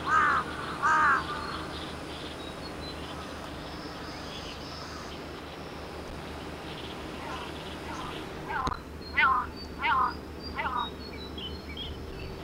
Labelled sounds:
Large-billed Crow (Corvus macrorhynchos)
- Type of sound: call